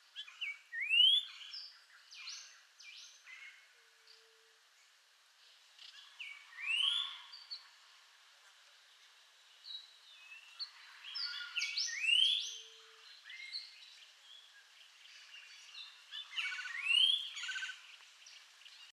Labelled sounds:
Cinnamon-bellied Saltator (Saltator grandis)